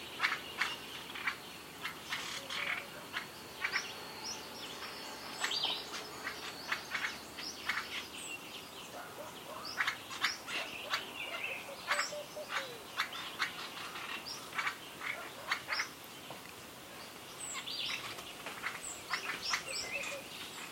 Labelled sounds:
Terrestrial Brownbul (Phyllastrephus terrestris)
- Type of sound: call
- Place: Grahamstown, Western District, Eastern Cape, South Africa
- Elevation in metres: 600
- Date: 2016-02-25 11:30
- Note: About four of these birds seen moving through thick bush while foraging